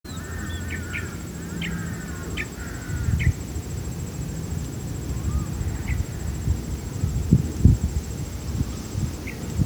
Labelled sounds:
Yellow-vented Bulbul (Pycnonotus goiavier)
- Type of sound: call
- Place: Tambon Bang Rak Noi, Amphoe Mueang Nonthaburi, Chang Wat Nonthaburi, Thailand
- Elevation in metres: 10
- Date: 2017-12-25 17:00